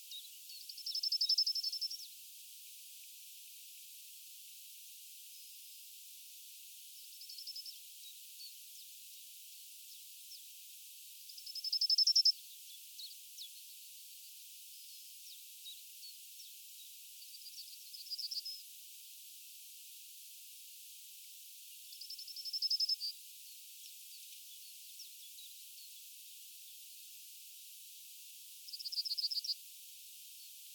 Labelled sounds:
Yellowhammer (Emberiza citrinella)
- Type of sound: song